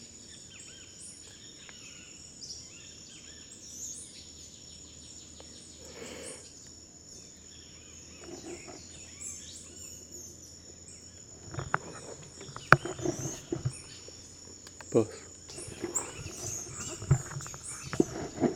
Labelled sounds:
Scaly-breasted Hummingbird (Phaeochroa cuvierii)
- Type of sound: song